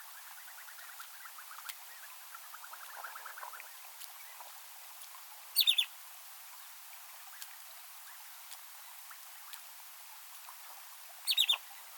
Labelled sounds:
Wood Sandpiper (Tringa glareola)
- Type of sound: call